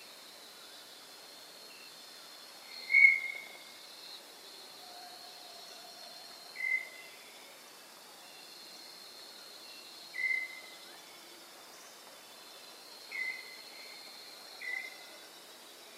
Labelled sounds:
Brown Tinamou (Crypturellus obsoletus)
- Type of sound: song